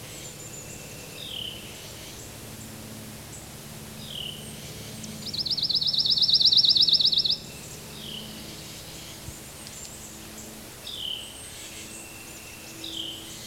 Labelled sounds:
Pine Warbler (Setophaga pinus)
- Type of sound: song